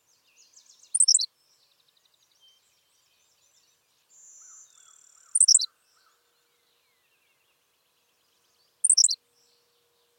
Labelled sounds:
Henslow's Sparrow (Centronyx henslowii)
- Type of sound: song